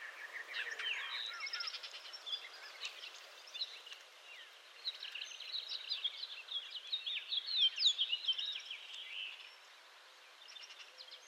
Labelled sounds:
Bullock's Oriole (Icterus bullockii)